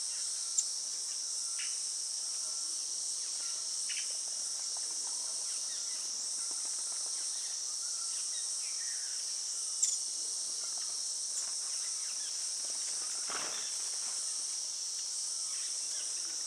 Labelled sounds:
Rufous Sibia (Heterophasia capistrata)
- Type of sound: call